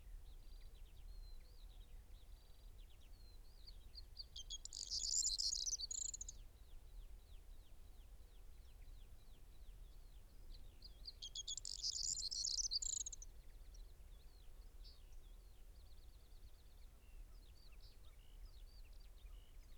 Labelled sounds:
Corn Bunting (Emberiza calandra)
- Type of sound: song